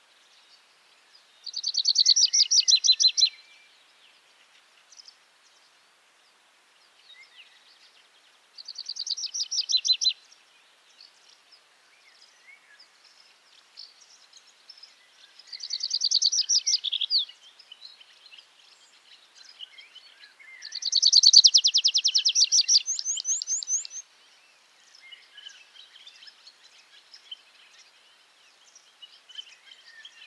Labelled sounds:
Tree Pipit (Anthus trivialis)
- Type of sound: song